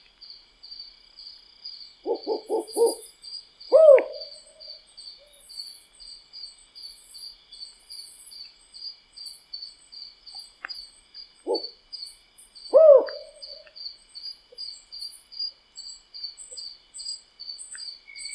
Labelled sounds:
Rufous-banded Owl (Strix albitarsis)
- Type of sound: song
- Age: adult
- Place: Florida, Departamento de Santa Cruz, Bolivia
- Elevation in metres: 1800
- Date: 2021-03-11 19:59